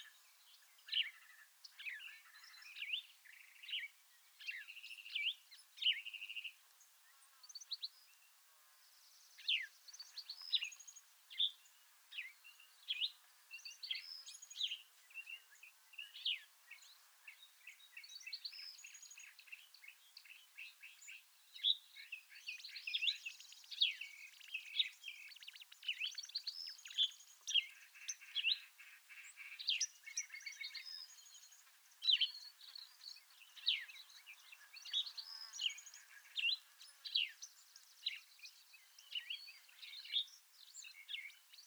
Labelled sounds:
Grey Vireo (Vireo vicinior)
- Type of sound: song